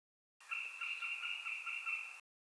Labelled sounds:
Northern Goshawk (Accipiter gentilis)
- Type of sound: call
- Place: Hagenheimer Wald Süd, Hofstetten (near Landsberg), Upper Bavaria, Bavaria, Germany
- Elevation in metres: 700
- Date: 2021-02-07 07:44